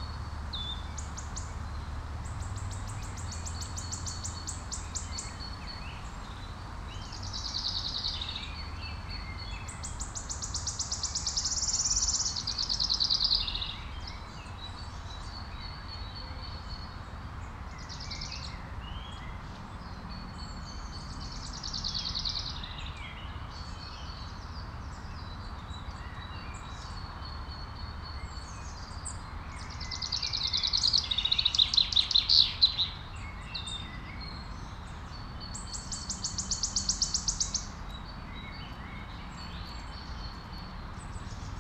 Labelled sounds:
Wood Warbler (Phylloscopus sibilatrix)